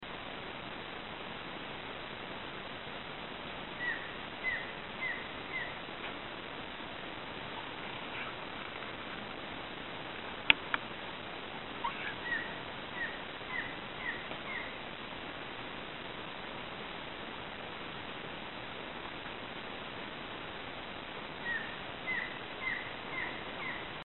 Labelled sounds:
Uniform Antshrike (Thamnophilus unicolor)
- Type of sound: song
- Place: Parque Natural Chicaque, Colombia
- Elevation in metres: 2500
- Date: 2008-12-26 08:00